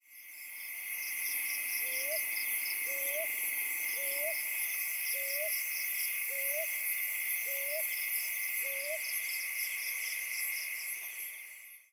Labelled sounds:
Hume's Hawk-Owl (Ninox obscura)
- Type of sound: song
- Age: adult
- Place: Chidiya Tapu, South Andaman, Andaman and Nicobar Islands, India
- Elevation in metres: 60
- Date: 2022-12-11 19:00